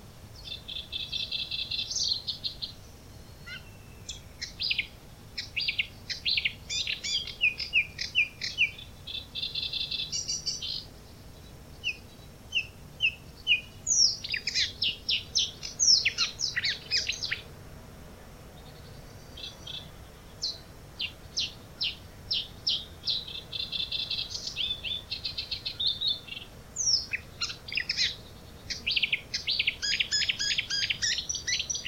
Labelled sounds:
Marsh Warbler (Acrocephalus palustris)
- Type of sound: song